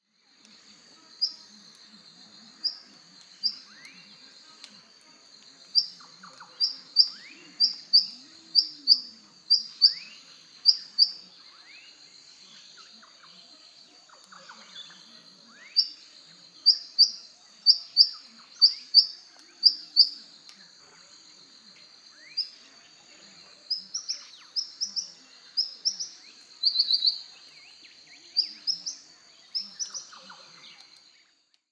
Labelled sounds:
White-throated Honeyeater (Melithreptus albogularis)
- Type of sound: call, song
- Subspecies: albogularis
- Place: Sweetwater Lake, Lakefield NP, Queensland, Australia
- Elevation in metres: 20
- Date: 2018-09-02 07:00